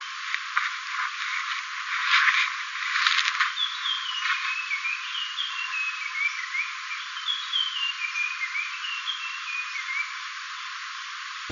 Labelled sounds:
Puff-throated Babbler (Pellorneum ruficeps)
- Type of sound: song
- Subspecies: deignani
- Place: Lao Cai, Vietnam
- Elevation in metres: 160
- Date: 2009-04-08 05:00